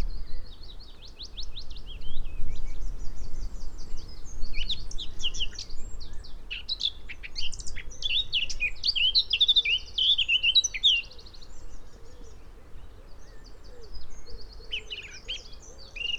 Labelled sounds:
Eurasian Blackcap (Sylvia atricapilla)
- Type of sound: song